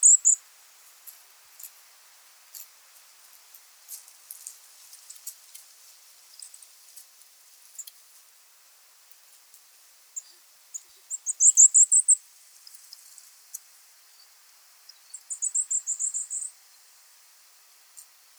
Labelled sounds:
Goldcrest (Regulus regulus)
- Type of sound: call